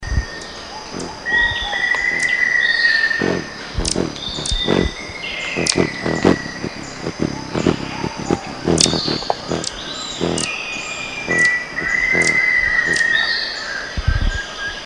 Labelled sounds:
Sapphire-spangled Emerald (Chionomesa lactea)
- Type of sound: call
- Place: Rio Purus, state of Acre, Brazil
- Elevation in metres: 100
- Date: 2007-08-29 09:00
- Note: treefall gap, in land forest